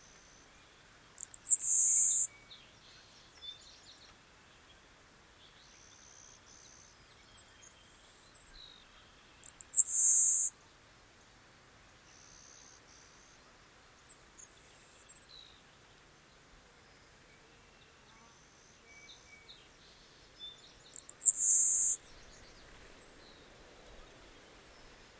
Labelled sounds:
LeConte's Sparrow (Ammospiza leconteii)
- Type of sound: song